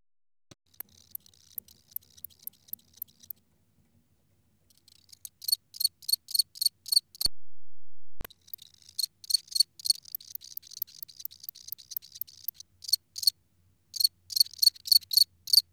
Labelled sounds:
Field Cricket (Gryllus campestris)
- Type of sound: courtship song
- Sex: male
- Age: adult
- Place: Baarn, Lage Vuursche, De Stulp, Netherlands
- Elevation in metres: 10
- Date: 1993-05-31
- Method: studio recording
- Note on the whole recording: 2m, ook balts! rivalit. m.n. v. m m. 1 cerc.,avond, 21°C, setting:4